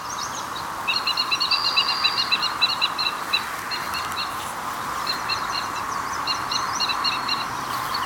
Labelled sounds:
Red Crossbill (Loxia curvirostra)
- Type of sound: alarm call, call
- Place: Fort Worden Historical State Park (near Port Townsend), Jefferson County, Washington, United States
- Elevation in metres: 70
- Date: 2021-05-18 07:30
- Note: excitement call